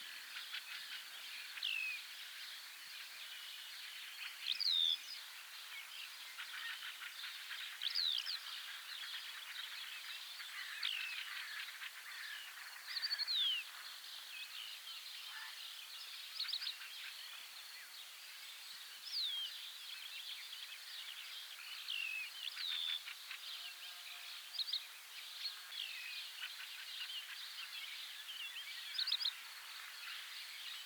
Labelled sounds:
Eurasian Skylark (Alauda arvensis)